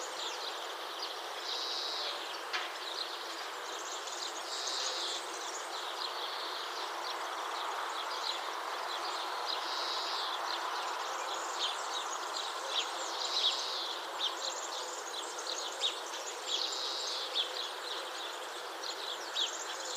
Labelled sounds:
Western Bonelli's Warbler (Phylloscopus bonelli)
- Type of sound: song